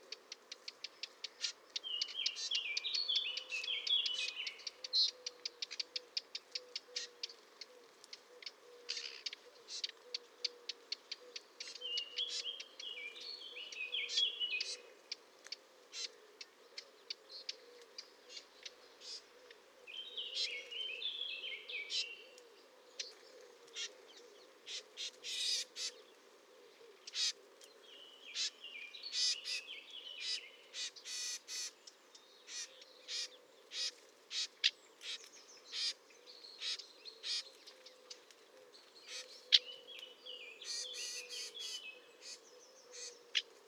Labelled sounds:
Eurasian Reed Warbler (Acrocephalus scirpaceus)